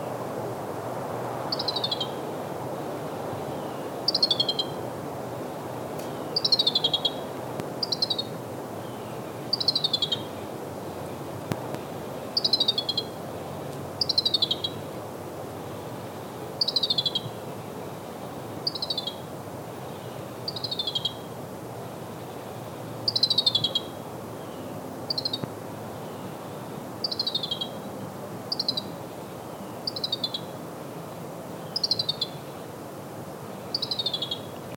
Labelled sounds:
Black-headed Greenfinch (Chloris ambigua)
- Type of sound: song